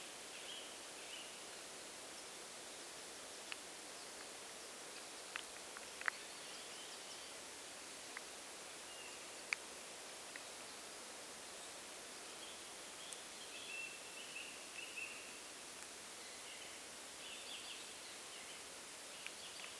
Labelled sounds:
Northern Goshawk (Accipiter gentilis)
- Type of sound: song